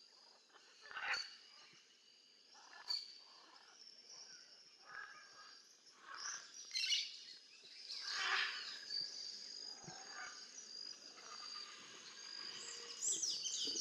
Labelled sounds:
Blue-and-yellow Macaw (Ara ararauna)
- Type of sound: call